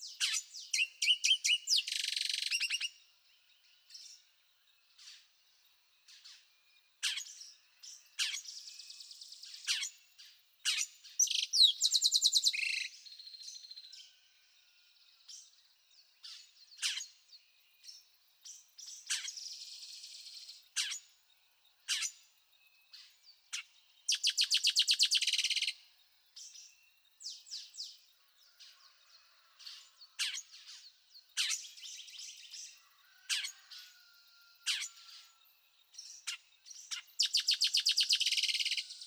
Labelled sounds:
White-throated Towhee (Melozone albicollis)
- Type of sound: dawn song